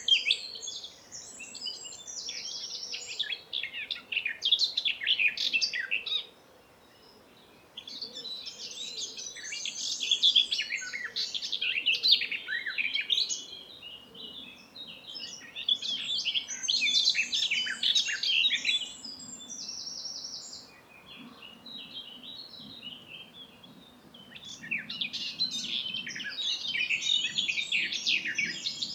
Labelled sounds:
Garden Warbler (Sylvia borin)
- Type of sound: song